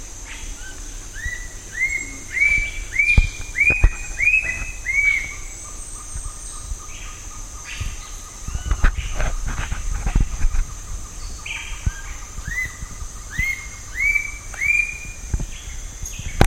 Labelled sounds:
White-eyed Attila (Attila bolivianus)
- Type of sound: song
- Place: Caapiranga, Amazonas, Brazil
- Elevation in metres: 60
- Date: 2013-04-05 08:00